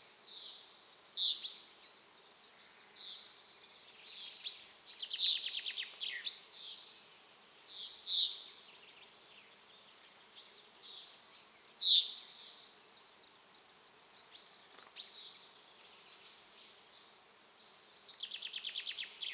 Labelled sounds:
Common Chaffinch (Fringilla coelebs)
- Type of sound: call